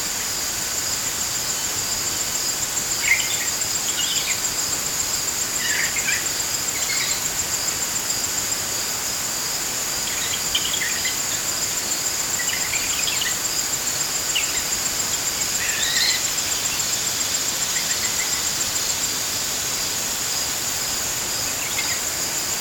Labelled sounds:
Blue Jay (Cyanocitta cristata)